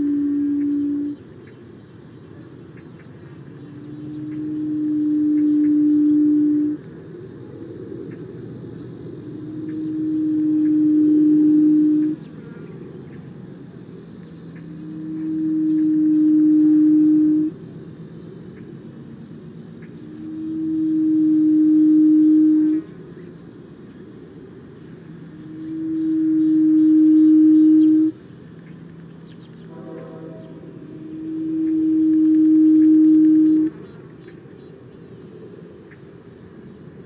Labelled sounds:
Yellow-legged Buttonquail (Turnix tanki)
- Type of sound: song